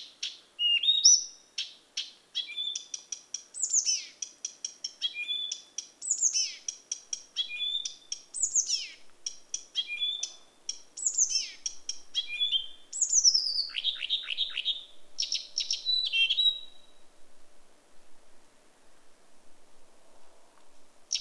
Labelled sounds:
Blyth's Reed Warbler (Acrocephalus dumetorum)